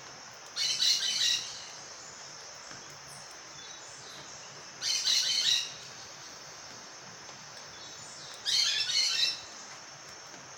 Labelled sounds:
Orange-chinned Parakeet (Brotogeris jugularis)
- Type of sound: song